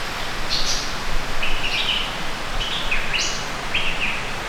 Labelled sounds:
Golden Monarch (Carterornis chrysomela)
- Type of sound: song
- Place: Riverside Guest House, Lebudowa Bay, Normanby Island, Milne Bay Province, Papua New Guinea
- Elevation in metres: 5
- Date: 2009-02-27